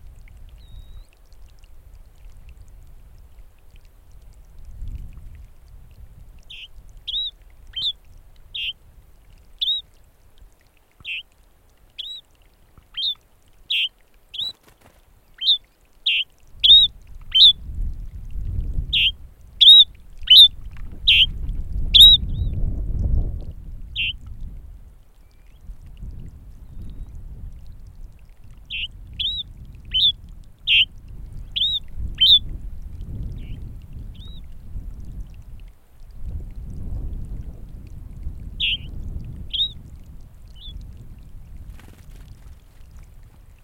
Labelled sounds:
Yellow-bridled Finch (Melanodera xanthogramma)
- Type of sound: song